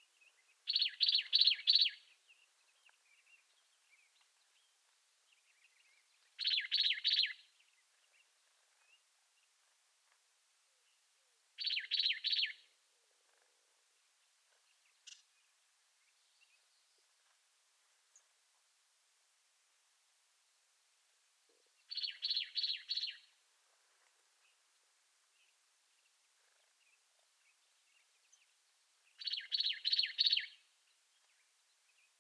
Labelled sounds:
Juniper Titmouse (Baeolophus ridgwayi)